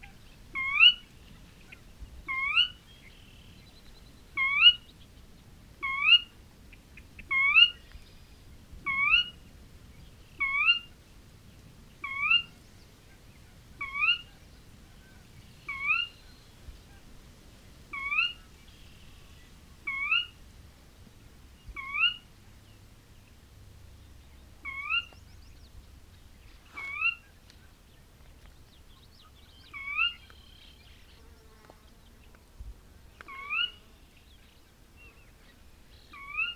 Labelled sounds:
Sora (Porzana carolina)
- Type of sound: call